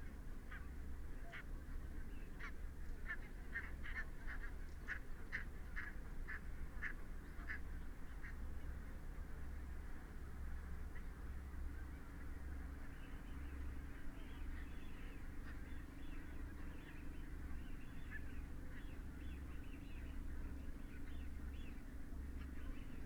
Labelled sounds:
Barnacle Goose (Branta leucopsis)